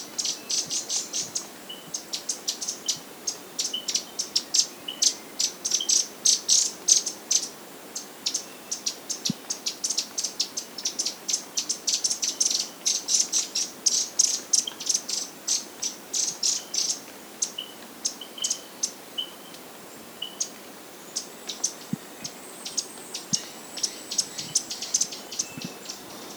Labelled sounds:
Pale-legged Warbler (Myiothlypis signata)
- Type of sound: call